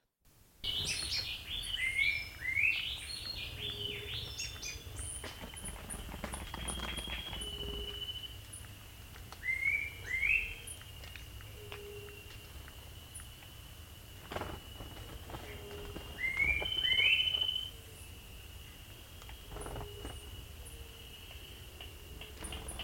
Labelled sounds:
Santa Marta Antpitta (Grallaria bangsi)
- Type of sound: song
- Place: PNN Sierra Nevada de Santa Marta, Santa Marta, Magdalena, Colombia
- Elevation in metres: 2600
- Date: 2003-05-18